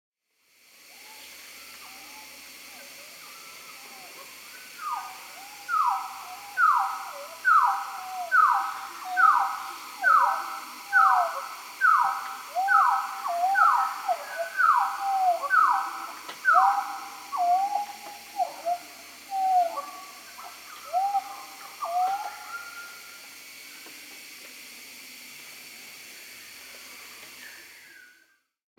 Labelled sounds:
New Guinea Friarbird (Philemon novaeguineae)
- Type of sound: song
- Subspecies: novaeguineae
- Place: near Malagufuk, Klasow Valley, Sorong, Papua Barat, Indonesia
- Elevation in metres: 100
- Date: 2019-08-20 08:30